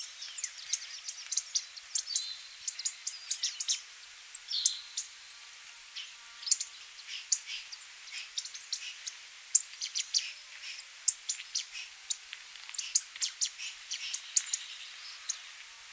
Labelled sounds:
Three-banded Warbler (Basileuterus trifasciatus)
- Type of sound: call
- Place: Abra Porculla, Piura, Peru
- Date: 2007-12-26 08:15
- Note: ID certainty 100%. (Archiv. tape 522 side A track 43 seq. B)